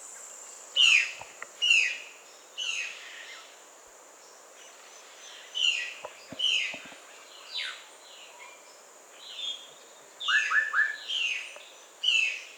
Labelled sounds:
Solitary Cacique (Cacicus solitarius)
- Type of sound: song